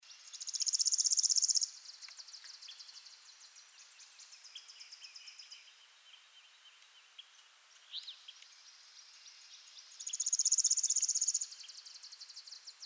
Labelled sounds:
Palm Warbler (Setophaga palmarum)
- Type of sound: song
- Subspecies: palmarum
- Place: Pipeline Mainline Road, Fort Nelson, British Columbia, Canada
- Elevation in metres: 300
- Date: 2014-06-17 07:58